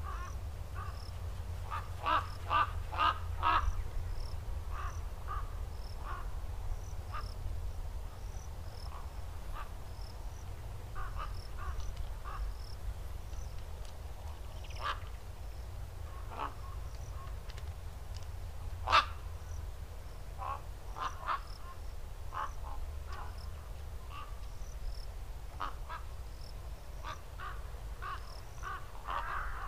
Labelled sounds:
Northern Raven (Corvus corax)